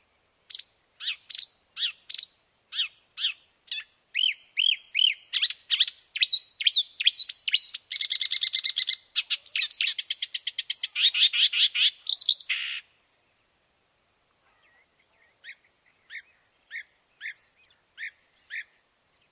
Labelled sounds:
Marsh Warbler (Acrocephalus palustris)